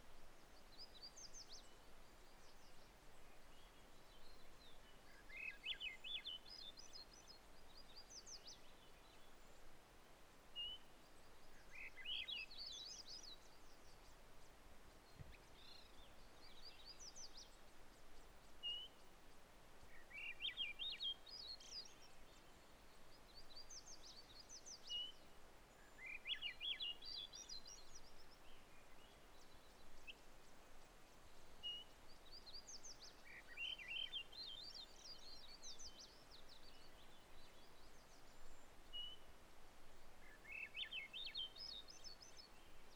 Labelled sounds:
Swainson's Thrush (Catharus ustulatus)